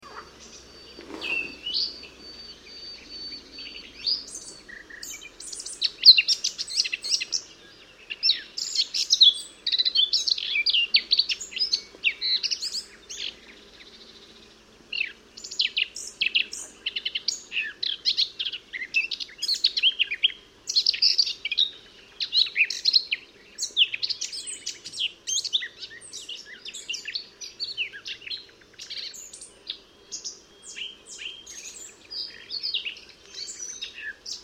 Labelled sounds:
Eurasian Blackcap (Sylvia atricapilla)
- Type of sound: song
- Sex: male
- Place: Creys-Mépieu, Isère, Auvergne-Rhône-Alpes, France
- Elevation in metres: 220
- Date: 2018-06-09 09:00